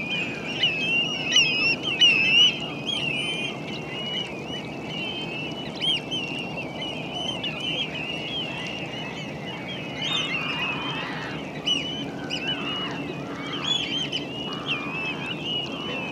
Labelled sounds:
Grey Plover (Pluvialis squatarola)